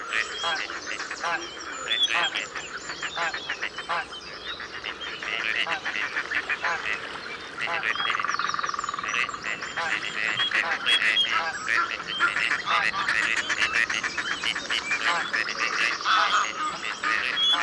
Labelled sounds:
Gadwall (Mareca strepera)
- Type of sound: call
- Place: Grootbroek, Sint-Agatha-Rode, Flemish Brabant, Flanders, Belgium
- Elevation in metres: 30
- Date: 2021-03-21 09:30